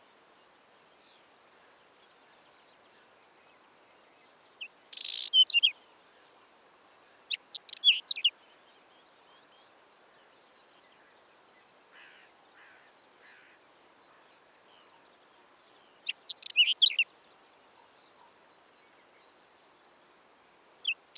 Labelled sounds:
Whinchat (Saxicola rubetra)
- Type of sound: song